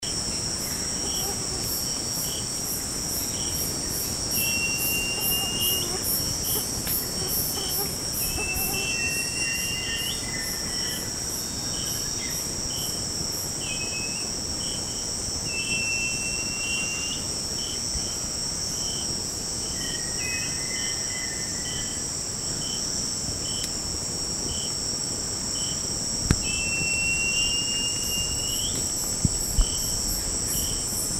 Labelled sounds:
White-masked Antbird (Pithys castaneus)
- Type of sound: song
- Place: Tierra Blanca, Loreto, Peru
- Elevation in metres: 170
- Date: 2013-06-13 17:00